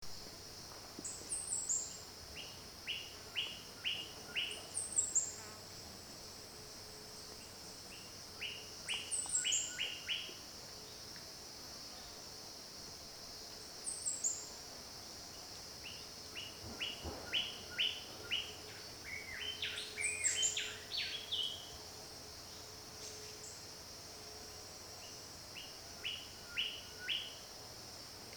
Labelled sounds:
Rusty-breasted Whistler (Pachycephala fulvotincta)
- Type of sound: song
- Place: Mt. Pacandeki, Flores, Indonesia
- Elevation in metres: 300
- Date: 2011-12-08 11:00